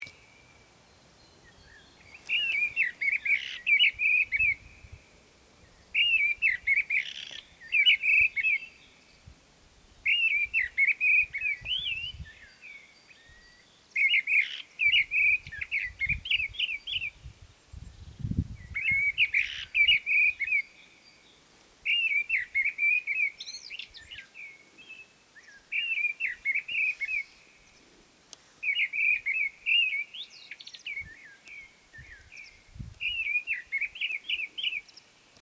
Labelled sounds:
Mistle Thrush (Turdus viscivorus)
- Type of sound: song
- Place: Saarde Parish, Pärnu County, Estonia
- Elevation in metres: 60
- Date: 2014-04-10 18:00